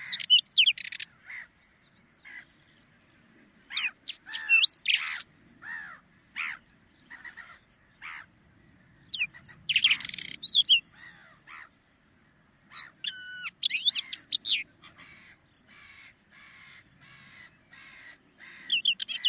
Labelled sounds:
Whinchat (Saxicola rubetra)